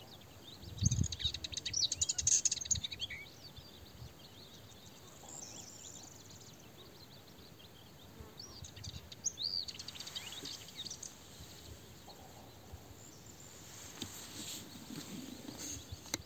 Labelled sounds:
Sardinian Warbler (Curruca melanocephala)
- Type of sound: song